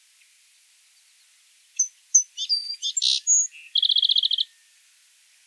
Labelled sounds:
Song Sparrow (Melospiza melodia)
- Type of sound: song
- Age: adult
- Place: Topolobampo, Ahome, Sinaloa, Mexico
- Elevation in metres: 40
- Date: 2020-04-08 07:00